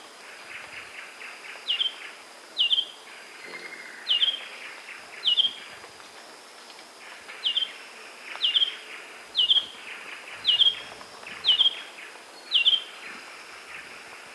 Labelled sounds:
Guianan Tyrannulet (Zimmerius acer)